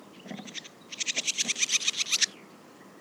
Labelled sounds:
Barn Swallow (Hirundo rustica)
- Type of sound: call
- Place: Daviaud, l'Espérance, France
- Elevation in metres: 0
- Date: 2022-04-22 18:06